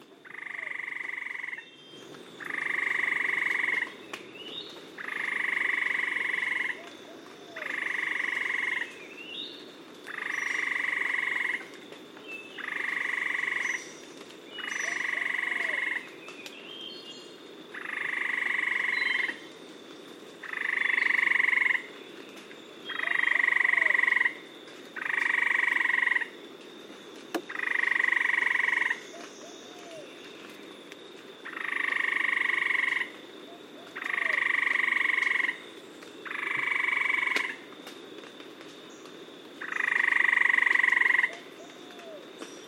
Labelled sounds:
Stiles's Tapaculo (Scytalopus stilesi)
- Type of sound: song
- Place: Otun Quimbaya, Colombia
- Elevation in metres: 2000
- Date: 2017-01-12 10:00